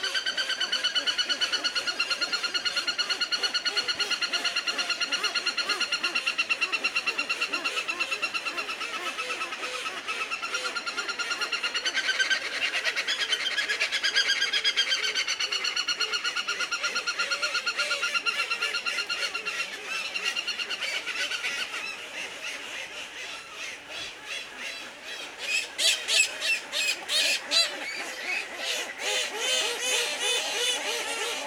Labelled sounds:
Westland Petrel (Procellaria westlandica)